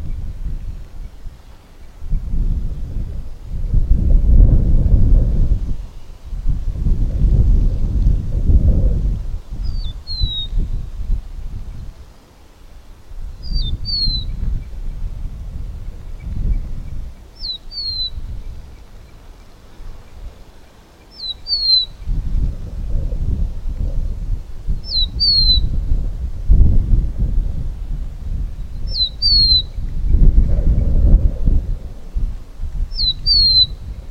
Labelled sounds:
Rufous-naped Lark (Mirafra africana)
- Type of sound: call